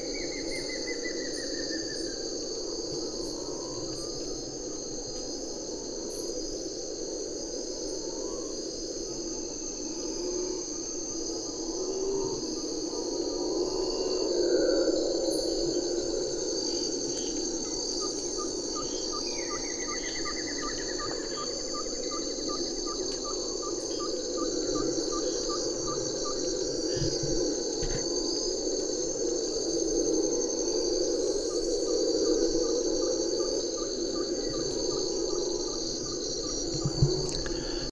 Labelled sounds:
Ferruginous Pygmy Owl (Glaucidium brasilianum)
- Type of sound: song